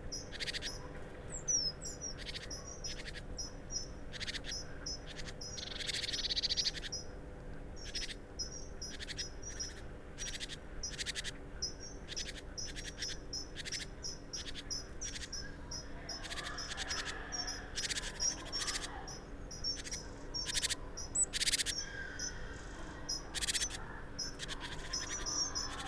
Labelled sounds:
Great Tit (Parus major)
- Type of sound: call